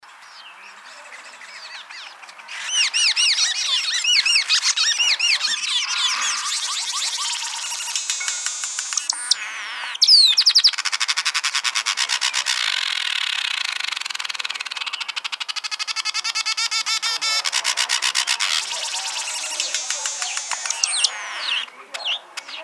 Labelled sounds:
Speke's Weaver (Ploceus spekei)
- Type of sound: call, song
- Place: Nyeri County, Kenya
- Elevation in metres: 1900
- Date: 2018-11-18 12:14
- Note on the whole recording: Calls at colony. Not exact location